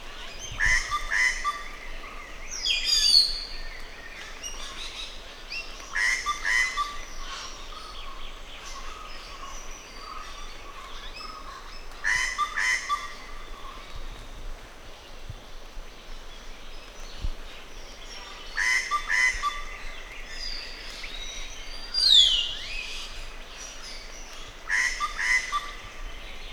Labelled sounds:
White-bellied Treepie (Dendrocitta leucogastra)
- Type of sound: call
- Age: adult
- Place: Manalaroo estate, Nelliyampathi, India
- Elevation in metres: 950
- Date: 2022-12-04 11:30
- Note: 11:42